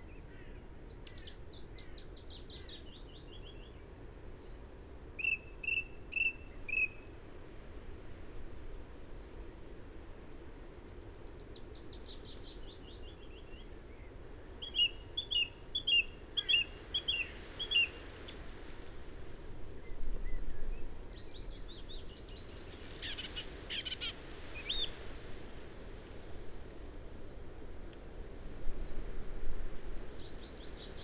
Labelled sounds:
Song Thrush (Turdus philomelos)
- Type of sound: song